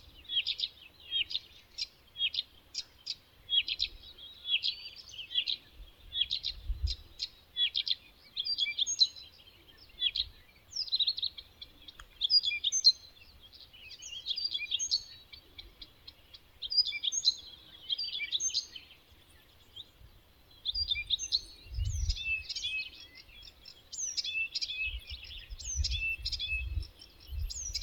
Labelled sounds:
Blyth's Reed Warbler (Acrocephalus dumetorum)
- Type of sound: song